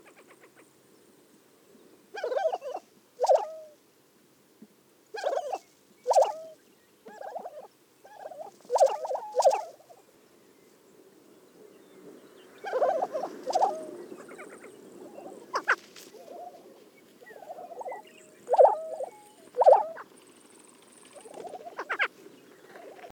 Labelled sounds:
Lesser Prairie Chicken (Tympanuchus pallidicinctus)
- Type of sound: lekking